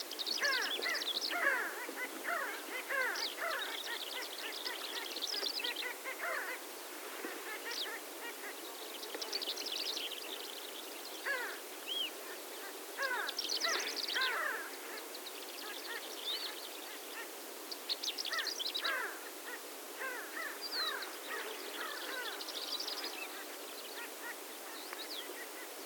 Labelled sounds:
Pin-tailed Sandgrouse (Pterocles alchata)
- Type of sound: flight call
- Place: Campo de Belchite (near Vinaceite), Teruel, Aragón, Spain
- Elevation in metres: 240
- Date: 2015-04-24 09:30